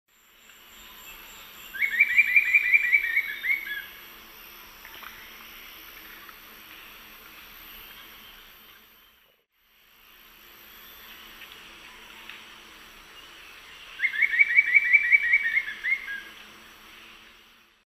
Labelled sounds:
Bright-rumped Attila (Attila spadiceus)
- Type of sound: call
- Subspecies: spadiceus
- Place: Orellana: 'Yuturi Lodge', s-bank Río Napo, Ecuador
- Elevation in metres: 220